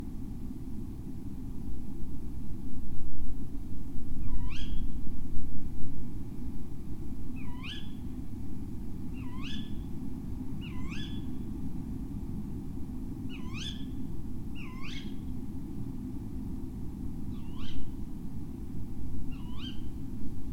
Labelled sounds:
Tawny Owl (Strix aluco)
- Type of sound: call
- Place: Great Britain (near Dinnington), South Yorkshire, England, United Kingdom
- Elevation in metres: 110
- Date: 2021-03-14 02:30